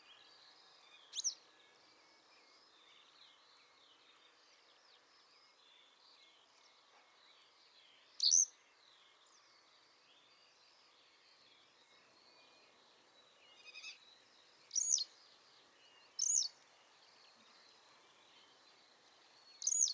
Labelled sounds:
Western Yellow Wagtail (Motacilla flava)
- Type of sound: song